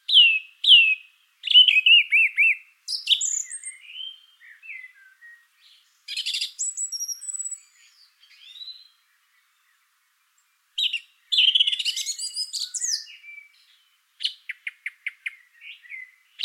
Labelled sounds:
Song Thrush (Turdus philomelos)
- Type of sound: song